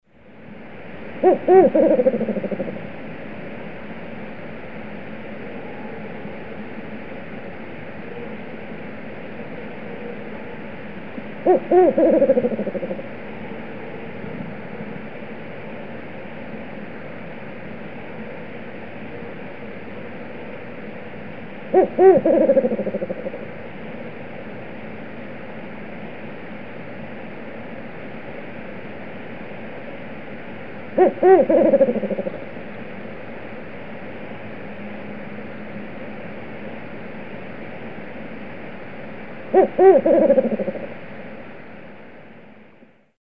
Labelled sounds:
Lesser Horned Owl (Bubo magellanicus)
- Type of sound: song
- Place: PN Lago Puelo, Chubut, Argentina